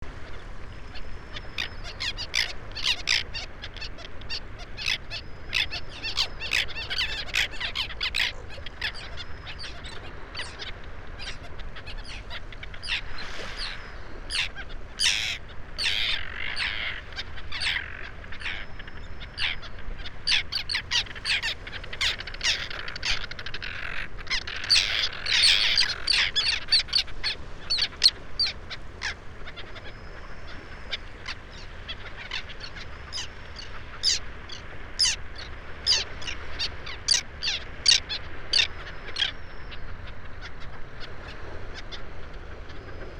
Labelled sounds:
White-fronted Tern (Sterna striata)
- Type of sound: call
- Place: Foxton Beach, Horowhenua District, Manawatu-Wanganui, New Zealand
- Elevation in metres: 0
- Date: 2013-10-08 14:00